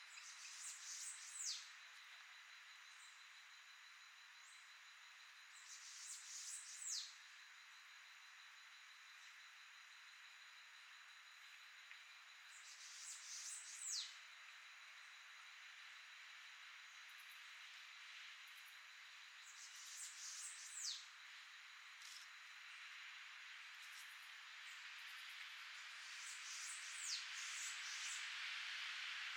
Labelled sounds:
Bananaquit (Coereba flaveola)
- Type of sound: song
- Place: Cuiabá, Mato Grosso, Brazil
- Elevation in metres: 220
- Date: 2017-04-01 16:30